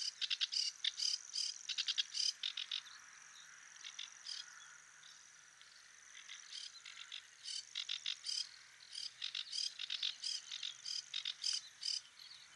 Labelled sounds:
Sedge Warbler (Acrocephalus schoenobaenus)
- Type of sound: song